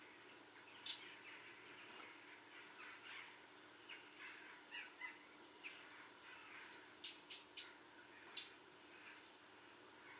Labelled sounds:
Eurasian Blackcap (Sylvia atricapilla)
- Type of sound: alarm call, call
- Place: Edsgatan, Karlstad, Värmlands län, Sweden
- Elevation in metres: 60
- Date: 2020-10-11 07:00